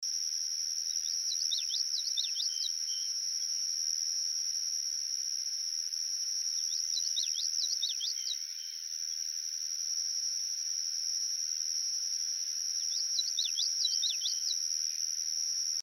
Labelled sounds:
Common Yellowthroat (Geothlypis trichas)
- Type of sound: song
- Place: Spindletop Farm, United States
- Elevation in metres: 280
- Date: 2015-08-11 10:00